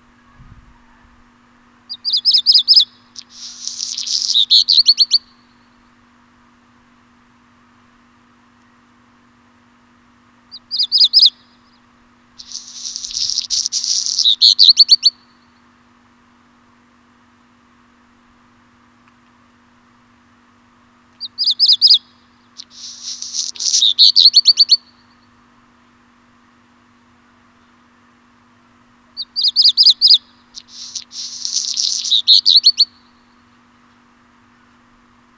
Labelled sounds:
Black Redstart (Phoenicurus ochruros)
- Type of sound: song